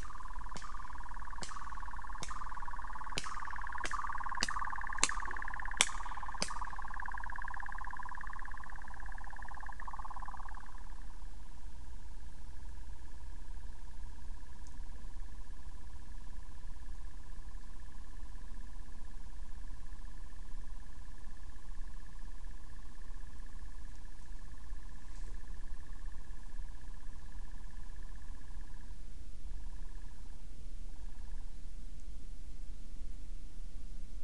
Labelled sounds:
European Nightjar (Caprimulgus europaeus)